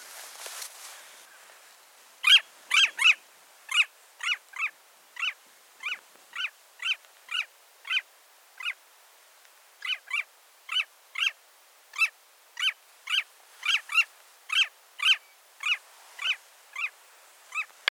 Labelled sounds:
Long-tailed Jaeger (Stercorarius longicaudus)